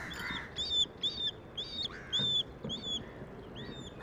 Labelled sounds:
Gull-billed Tern (Gelochelidon nilotica)
- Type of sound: flight call
- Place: Jazan, Jazan Principality, Jazan Province, Saudi Arabia
- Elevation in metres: 0
- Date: 2024-02-26 09:00